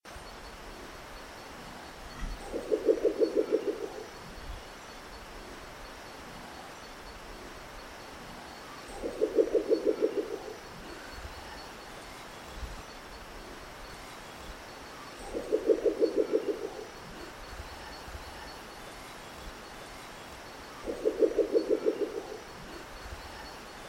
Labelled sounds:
Spectacled Owl (Pulsatrix perspicillata)
- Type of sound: song
- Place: Meruoca, Meruoca, State of Ceará, Brazil
- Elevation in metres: 650
- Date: 2013-12-13 11:00